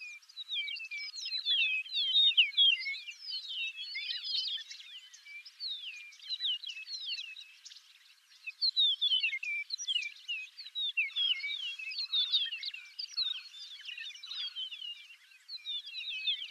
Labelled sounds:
Western Meadowlark (Sturnella neglecta)